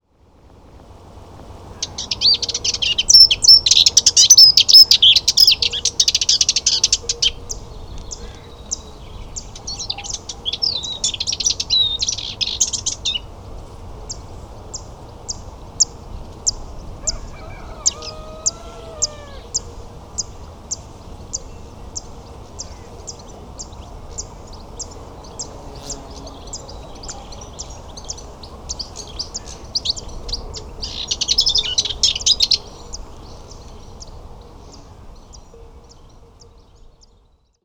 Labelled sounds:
Eastern Subalpine Warbler (Curruca cantillans)
- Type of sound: song
- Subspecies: cantillans
- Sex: male
- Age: adult
- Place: Santa Sofia d'Epiro, Province of Cosenza, Calabria, Italy
- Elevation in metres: 190
- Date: 2022-04-16 11:39